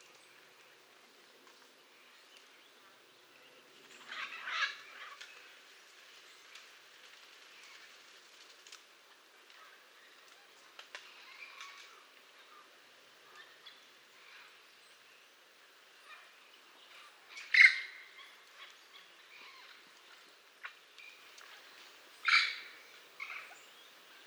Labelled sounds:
Black-throated Magpie-Jay (Calocitta colliei)
- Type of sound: call